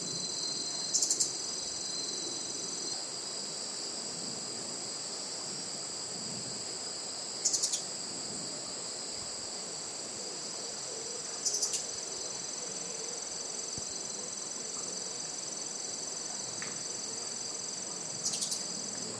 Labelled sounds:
Asian Brown Flycatcher (Muscicapa dauurica)
- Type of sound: alarm call
- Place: Gunsan, Jeollabuk-do, South Korea
- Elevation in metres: 20
- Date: 2020-09-17 16:48